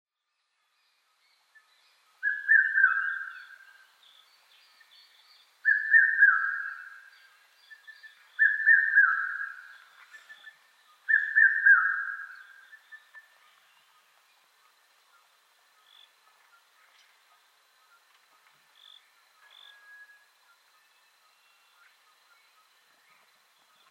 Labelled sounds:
Red-chested Cuckoo (Cuculus solitarius)
- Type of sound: song
- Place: Kanyanchu, Kibale Forest, Uganda
- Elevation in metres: 1400
- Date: 2015-03-05 07:01